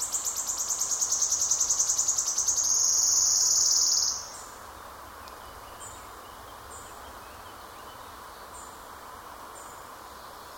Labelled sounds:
Wood Warbler (Phylloscopus sibilatrix)
- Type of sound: song